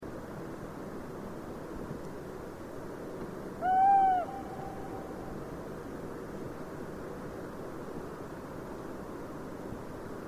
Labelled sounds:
Tawny Owl (Strix aluco)
- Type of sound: song
- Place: Collbató, Baix Llobregat, Catalunya, Spain
- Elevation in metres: 400
- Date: 2016-04-02 05:47